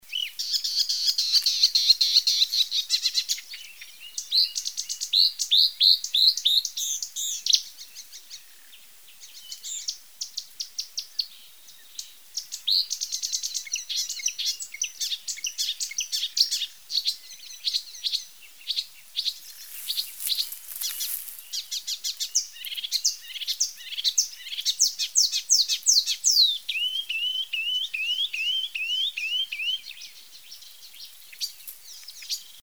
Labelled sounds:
Marsh Warbler (Acrocephalus palustris)
- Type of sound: song
- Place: Fallow land along "Niederneuendorfer Kanal", Germany
- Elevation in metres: 30
- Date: 2018-05-30 17:36